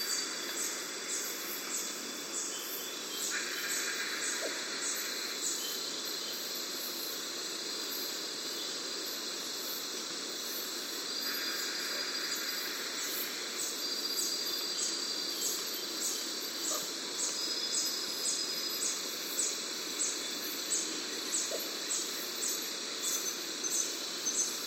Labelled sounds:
Moluccan Scops Owl (Otus magicus)
- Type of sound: call